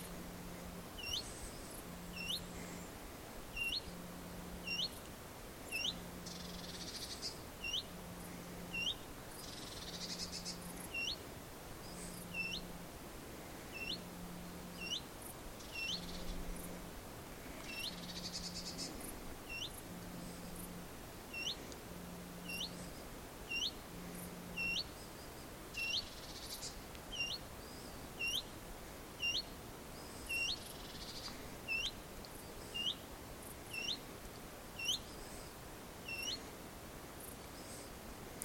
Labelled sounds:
Common Chiffchaff (Phylloscopus collybita)
- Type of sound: call